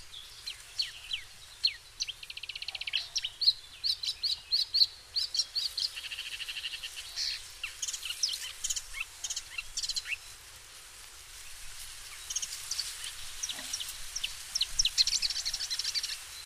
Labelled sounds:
Marsh Warbler (Acrocephalus palustris)
- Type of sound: song